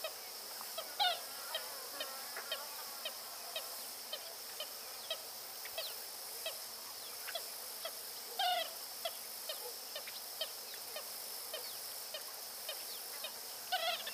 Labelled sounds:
Purple Gallinule (Porphyrio martinica)
- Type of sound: call